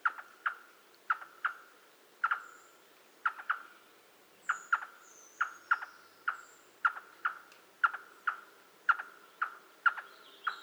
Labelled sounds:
Mountain Trogon (Trogon mexicanus)